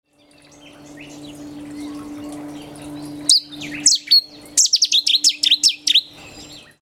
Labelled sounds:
Cetti's Warbler (Cettia cetti)
- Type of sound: song
- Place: Aiguamolls de l'Empordà, Girona, Catalonia, Spain
- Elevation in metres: 0
- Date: 2012-04-28 8:00